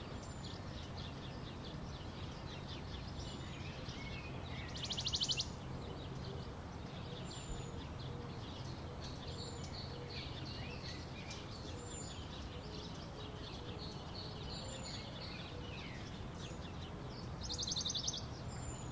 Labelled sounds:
Western Bonelli's Warbler (Phylloscopus bonelli)
- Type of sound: song